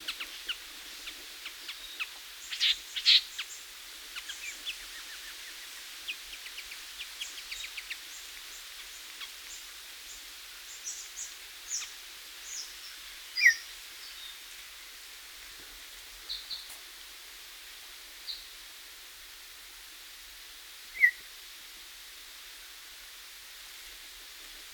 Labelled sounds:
White-naped Honeyeater (Melithreptus lunatus)
- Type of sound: call, song
- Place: Barren Grounds Nature Reserve, New South Wales, Australia
- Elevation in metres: 600
- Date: 2017-05-14 13:00
- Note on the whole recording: Calls made while bird was moving around feeding